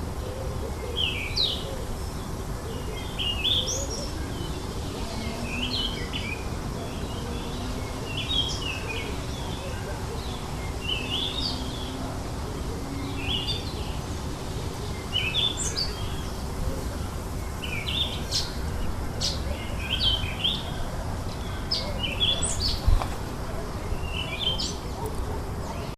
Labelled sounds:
Olive Thrush (Turdus olivaceus)
- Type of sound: call, song
- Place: Austin Roberts Bird Sanctuary, Pretoria, City of Tshwane Metropolitan Municipality, Gauteng, South Africa
- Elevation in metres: 1400
- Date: 2010-08-26 17:30